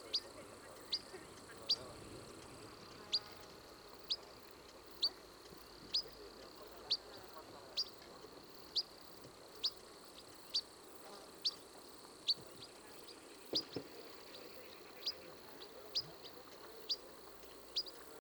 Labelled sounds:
European Pied Flycatcher (Ficedula hypoleuca)
- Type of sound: alarm call, call
- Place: La Chaux-du-Dombief, Jura, Bourgogne-Franche-Comté, France
- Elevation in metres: 900
- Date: 2016-08-24 19:30